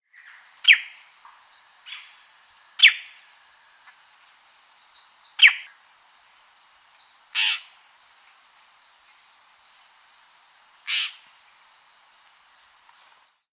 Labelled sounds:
White-lined Antbird (Myrmoborus lophotes)
- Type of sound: call
- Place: Pantiacolla Lodge, Madre de Dios, Peru
- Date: 2009-07-27 11:00
- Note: ID certainty 100%. (Archiv. tape 545 side A track 80 seq. B)